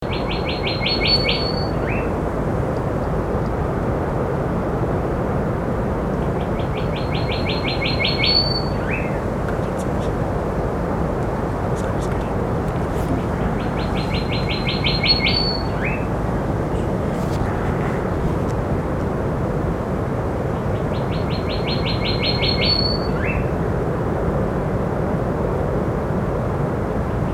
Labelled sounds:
Mangrove Whistler (Pachycephala cinerea)
- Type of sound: call, song
- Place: Tambon Sam Roi Yot, Amphoe Sam Roi Yot, Chang Wat Prachuap Khiri Khan, Thailand
- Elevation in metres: 10
- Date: 2016-01-22 08:30